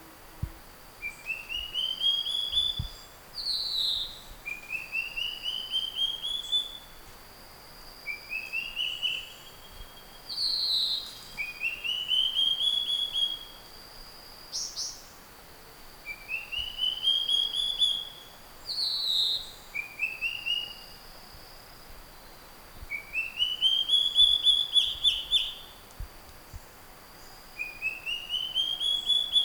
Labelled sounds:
White-tailed Flycatcher (Cyornis concretus)
- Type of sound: imitation, song
- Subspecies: concretus
- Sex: male
- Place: Way Titias, Bukit Barisan Selatan NP, Lampung, Sumatra, Indonesia
- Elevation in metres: 700
- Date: 2014-07-17 16:45
- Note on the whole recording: same bird as on XC213830 & XC213831